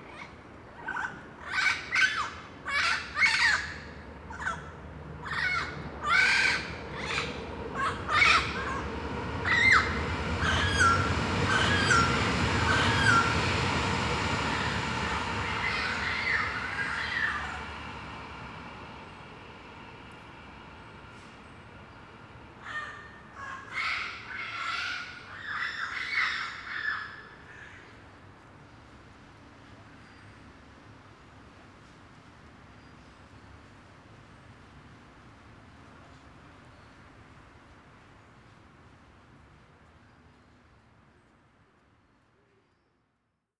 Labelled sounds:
Yellow-headed Amazon (Amazona oratrix)
- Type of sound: call